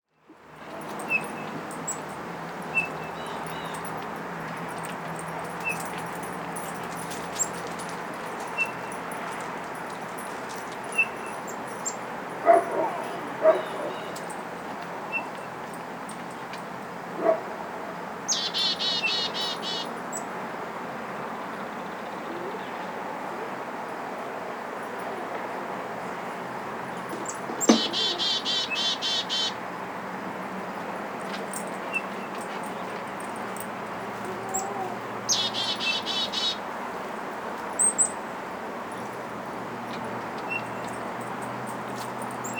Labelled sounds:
Townsend's Solitaire (Myadestes townsendi)
- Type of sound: call
- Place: Lyons, Boulder County, Colorado, United States
- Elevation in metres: 1700
- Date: 2022-10-01 17:23